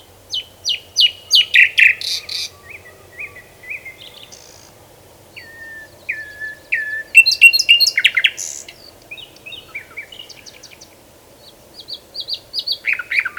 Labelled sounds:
Common Nightingale (Luscinia megarhynchos)
- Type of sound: song